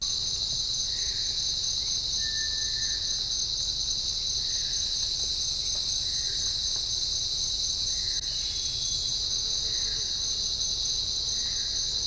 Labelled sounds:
Cinereous Tinamou (Crypturellus cinereus)
- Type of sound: song
- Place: PNN Amacaycau, Leticia, Amazonas, Colombia
- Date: 2001-10-12